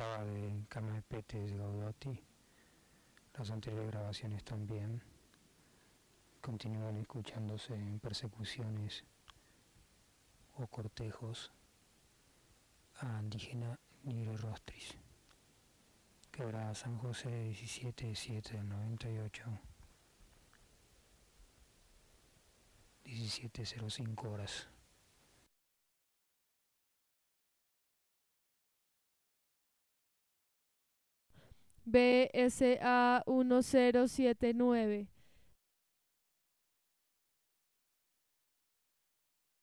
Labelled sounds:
Sickle-winged Guan (Chamaepetes goudotii)